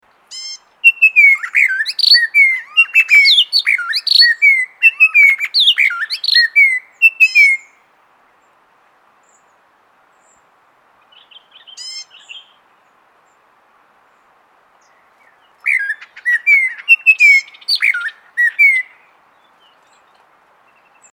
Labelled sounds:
Spotted Palm Thrush (Cichladusa guttata)
- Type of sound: song
- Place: Melka Ghuba, Oromia, Ethiopia
- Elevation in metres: 750
- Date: 2015-12-20